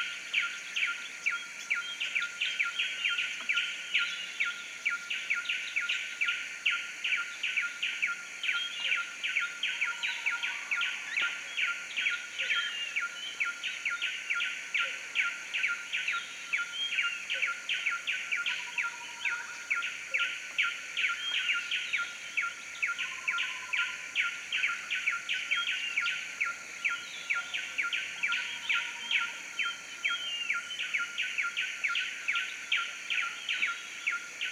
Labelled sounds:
Pin-striped Tit-Babbler (Mixornis gularis)
- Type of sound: song